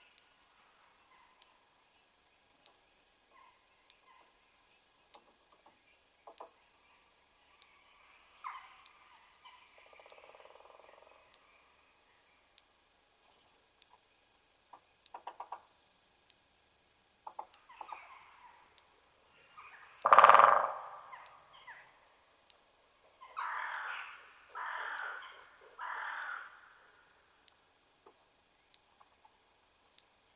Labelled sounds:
Great Spotted Woodpecker (Dendrocopos major)